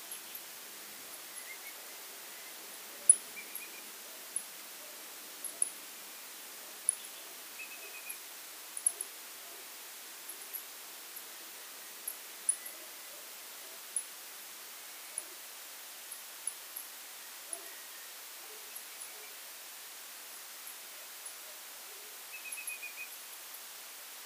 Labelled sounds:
Eurasian Whimbrel (Numenius phaeopus)
- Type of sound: nocturnal flight call